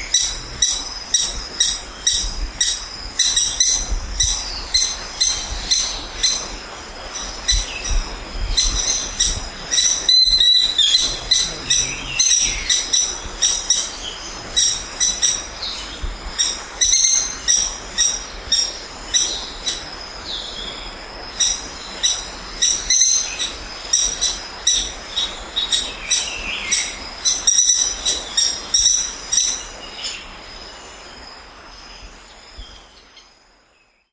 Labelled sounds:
Maroon Woodpecker (Blythipicus rubiginosus)
- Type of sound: call